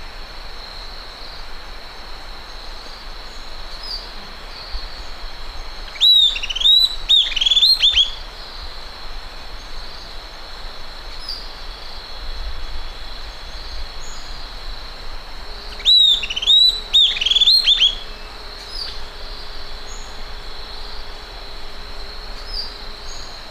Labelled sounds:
Southern Antpipit (Corythopis delalandi)
- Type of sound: song